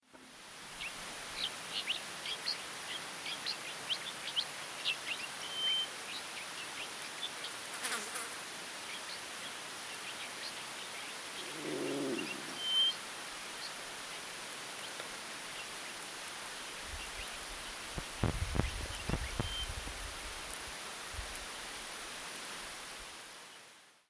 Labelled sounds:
Bar-tailed Lark (Ammomanes cinctura)
- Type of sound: song
- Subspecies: zarudnyi
- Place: Shahrud, Semnan Province, Iran
- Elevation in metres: 1100
- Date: 2019-04-27 16:30